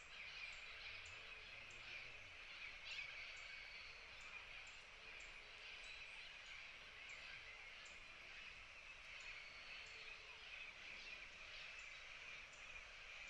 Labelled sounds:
Mitred Parakeet (Psittacara mitratus)
- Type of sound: call